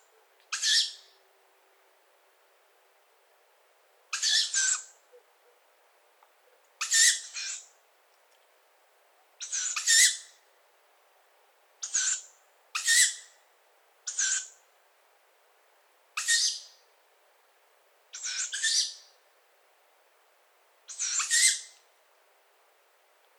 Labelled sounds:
Tawny Owl (Strix aluco)
- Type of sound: begging call